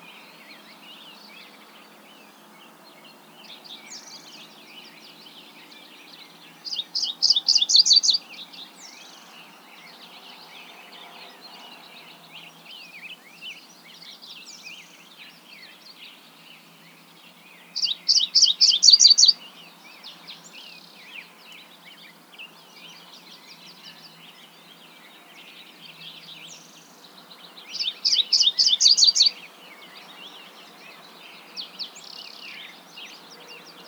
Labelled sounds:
MacGillivray's Warbler (Geothlypis tolmiei)
- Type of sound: song